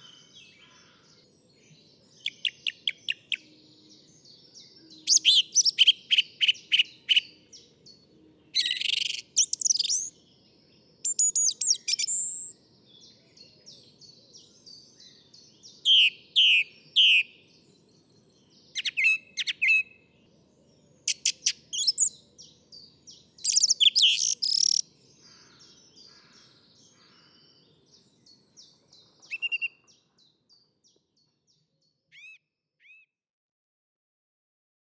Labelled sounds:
Song Thrush (Turdus philomelos)
- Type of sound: song